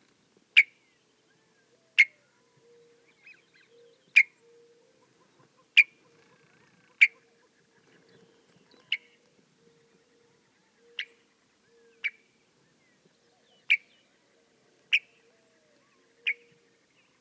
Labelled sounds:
Western Meadowlark (Sturnella neglecta)